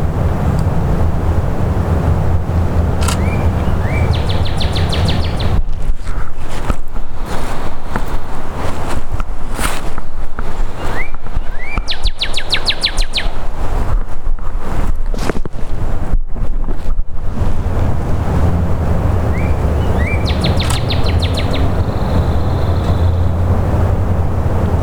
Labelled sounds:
Northern Cardinal (Cardinalis cardinalis)